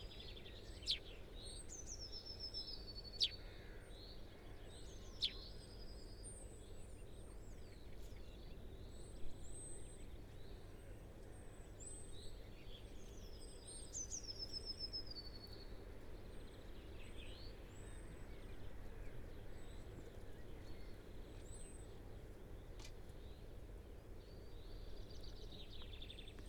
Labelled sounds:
Eurasian Tree Sparrow (Passer montanus)
- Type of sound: song